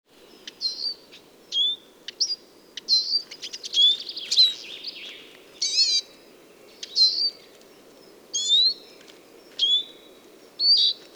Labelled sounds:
Eurasian Siskin (Spinus spinus)
- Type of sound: call
- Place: Tivedens National Park, Västergötland, Sweden
- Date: 2010-04-24 08:57